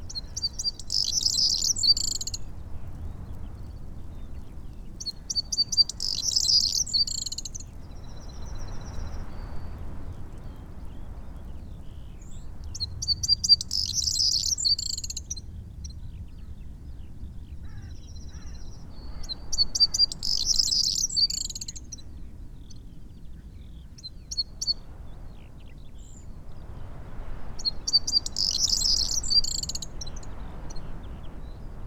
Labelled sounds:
Corn Bunting (Emberiza calandra)